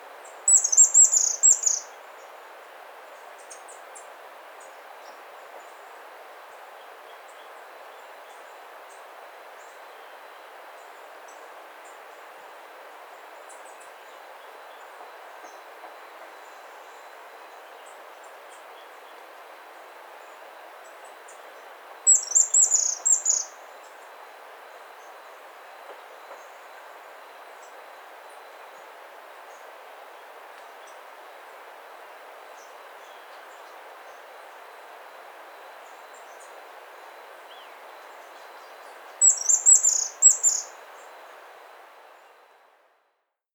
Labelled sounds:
Black-capped Tyrannulet (Phyllomyias nigrocapillus)
- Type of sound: song
- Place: Ibagué, Tolima, Colombia
- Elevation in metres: 2300
- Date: 2020-07-23 09:30